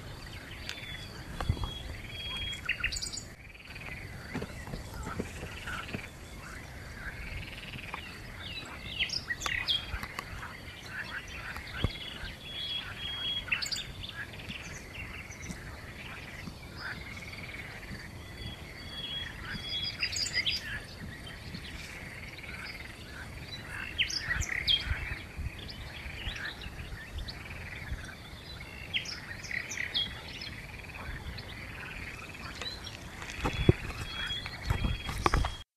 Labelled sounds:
Common Nightingale (Luscinia megarhynchos)
- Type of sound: song